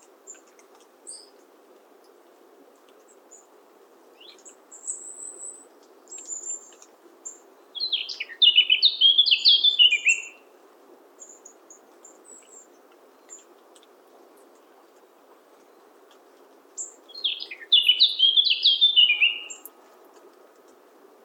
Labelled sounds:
Common Firecrest (Regulus ignicapilla)